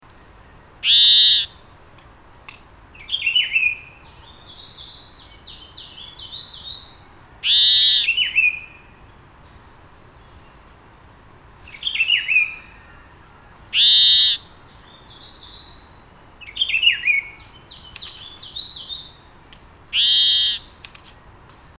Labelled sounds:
Mangrove Vireo (Vireo pallens)
- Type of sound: call
- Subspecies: pallens
- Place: Tarcoles River mouth, Costa Rica
- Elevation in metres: 0
- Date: 2011-02-20 12:30